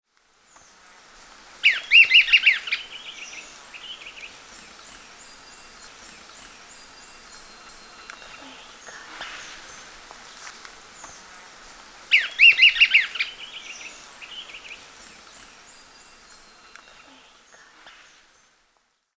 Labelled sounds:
Black-capped Piprites (Piprites pileata)
- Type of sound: canto
- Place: Itatiaia - Parte Alta - Próximo a ponte, Brazil
- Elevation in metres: 2105
- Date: 2019-11-05 16:50